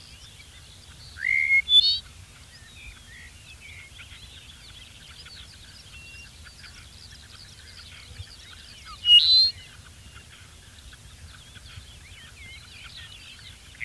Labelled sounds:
Dupont's Lark (Chersophilus duponti)
- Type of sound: song